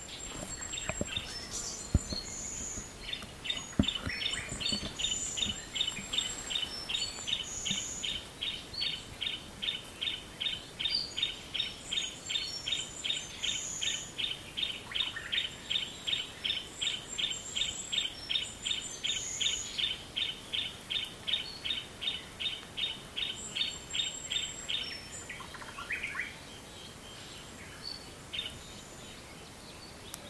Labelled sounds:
Red-throated Twinspot (Hypargos niveoguttatus)
- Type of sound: song
- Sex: male
- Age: adult
- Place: Mutulanganga area, Southern province, Zambia
- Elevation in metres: 440
- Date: 2019-01-05 07:00
- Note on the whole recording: A male calling softly at the edge of a thicket